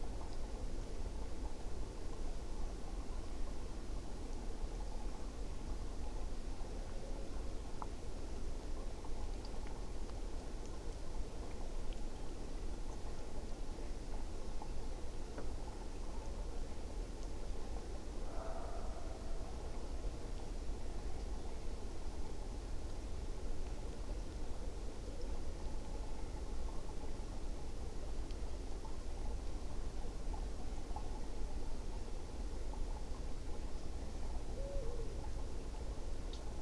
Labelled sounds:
Eurasian Eagle-Owl (Bubo bubo)
- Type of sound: song